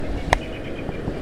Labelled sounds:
Common Blackbird (Turdus merula)
- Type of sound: subsong
- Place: Tarragonès (near Cambrils), Tarragona, Catalunya, Spain
- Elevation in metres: 30
- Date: 2020-06-12 09:30